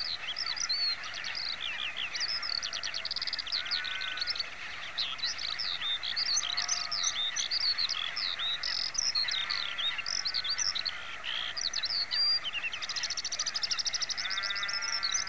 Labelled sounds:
Eurasian Skylark (Alauda arvensis)
- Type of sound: song